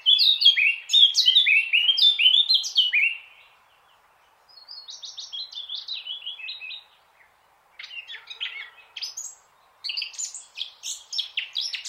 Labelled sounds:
Eurasian Blackcap (Sylvia atricapilla)
- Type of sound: song